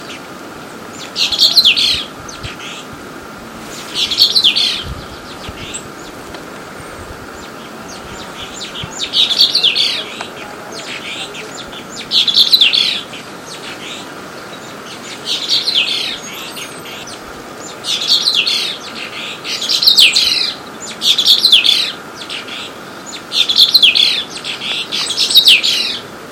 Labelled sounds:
Streaked Laughingthrush (Trochalopteron lineatum)
- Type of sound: call, song
- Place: Saryo, Kinnaur, Himachal Pradesh, India
- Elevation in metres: 2800
- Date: 2014-06-23 08:30